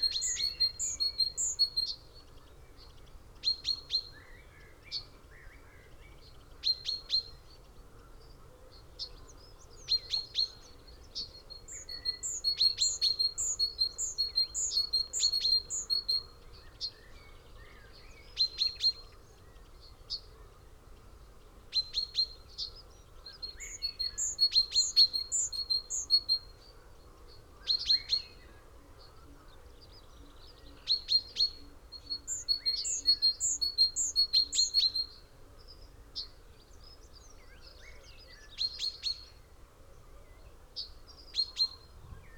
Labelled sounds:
Great Tit (Parus major)